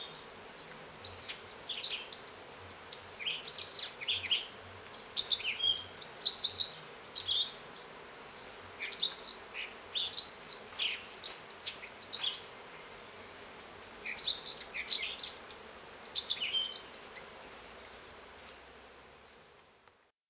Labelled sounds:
Yellow-throated Euphonia (Euphonia hirundinacea)
- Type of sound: song